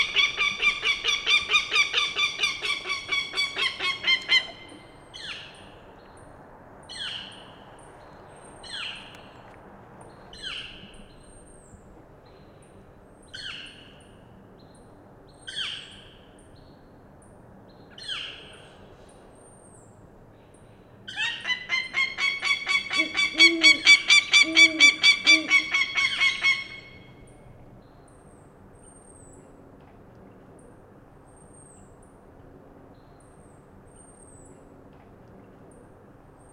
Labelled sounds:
Northern Goshawk (Accipiter gentilis)
- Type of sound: call